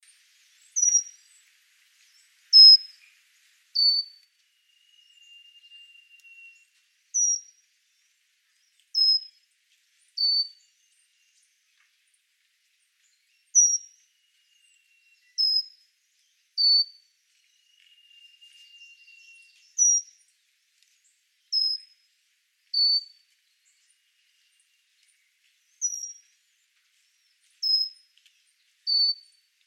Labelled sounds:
Pygmy Cupwing (Pnoepyga pusilla)
- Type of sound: song
- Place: Doi Inthanon National Park, Chiang Mai, Thailand
- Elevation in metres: 1600
- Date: 2015-02-21 16:00